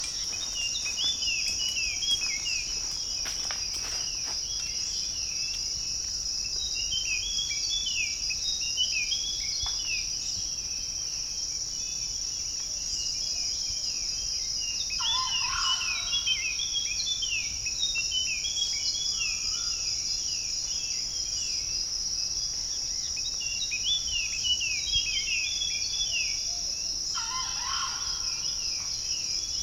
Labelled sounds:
Yellow-ringed White-eye (Heleia wallacei)
- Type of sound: song
- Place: Wanggameti National Park, East Sumba, Indonesia
- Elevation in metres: 950
- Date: 2019-08-08 14:00